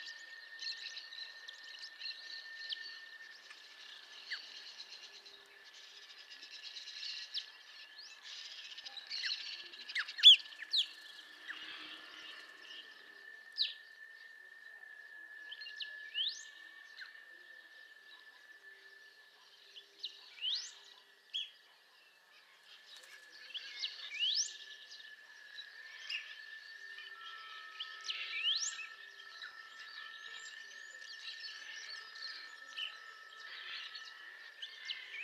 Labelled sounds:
Bolivian Blackbird (Oreopsar bolivianus)